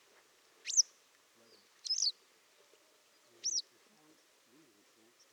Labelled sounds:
Western Yellow Wagtail (Motacilla flava)
- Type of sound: flight call, song
- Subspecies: leucocephala
- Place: Durgun, Khovd, Mongolia
- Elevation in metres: 1200
- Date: 2022-09-03 09:00